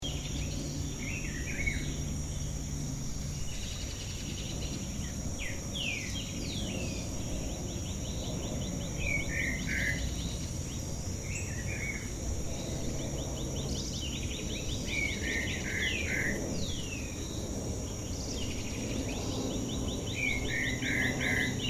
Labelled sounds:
Pale-breasted Thrush (Turdus leucomelas)
- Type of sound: song
- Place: Guaduas, Guaduas, Cundinamarca, Colombia
- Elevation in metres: 1000
- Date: 2017-04-10 08:30
- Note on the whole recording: Continuation of the song as XC466287, 3 part